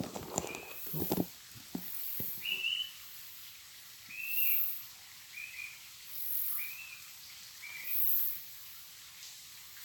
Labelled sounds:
White-lined Honeyeater (Meliphaga albilineata)
- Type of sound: song
- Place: Kakadu, West Arnhem Shire, Northern Territory, Australia
- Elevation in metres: 50
- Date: 2024-03-29 18:03